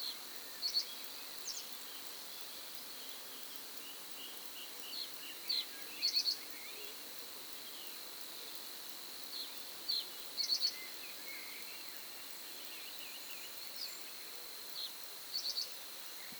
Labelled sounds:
Savi's Warbler (Locustella luscinioides)